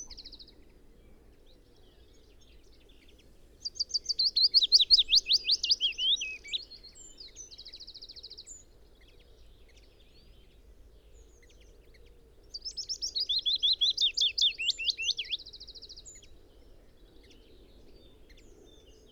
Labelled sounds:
Willow Warbler (Phylloscopus trochilus)
- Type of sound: song